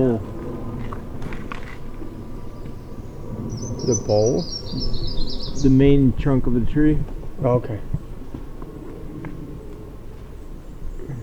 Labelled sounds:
Yellow-throated Warbler (Setophaga dominica)
- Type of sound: song